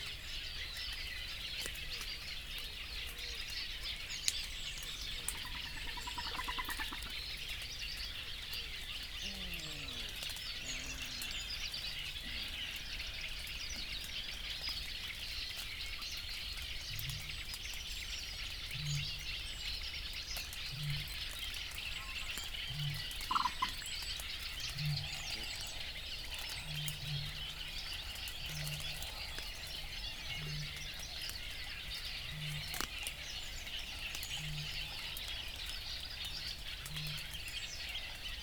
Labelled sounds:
Eurasian Bittern (Botaurus stellaris)
- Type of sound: song